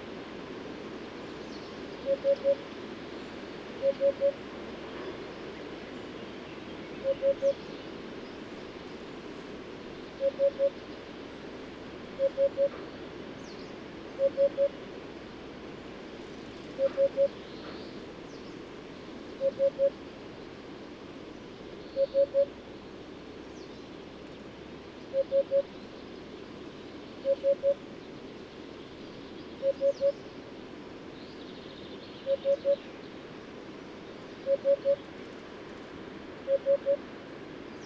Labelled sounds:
Eurasian Hoopoe (Upupa epops)
- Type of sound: song